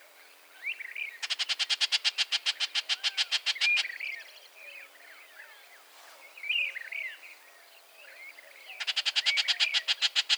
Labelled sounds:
Bullock's Oriole (Icterus bullockii)